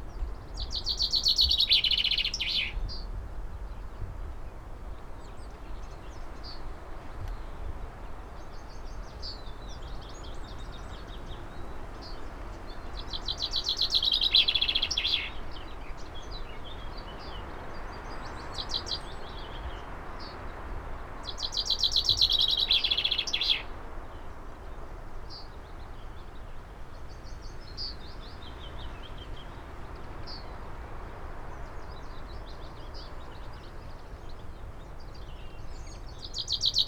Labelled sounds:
Common Chaffinch (Fringilla coelebs)